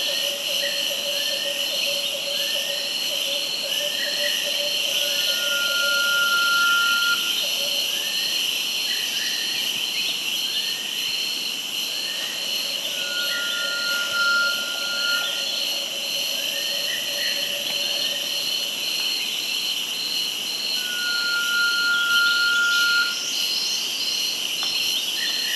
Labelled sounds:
Blue-banded Pitta (Erythropitta arquata)
- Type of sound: song